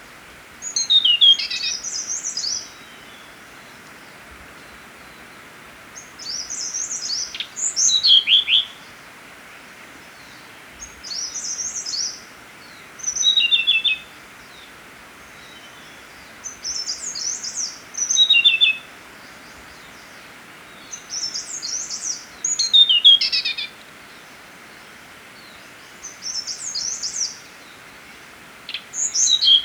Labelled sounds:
Blue-throated Blue Flycatcher (Cyornis rubeculoides)
- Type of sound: song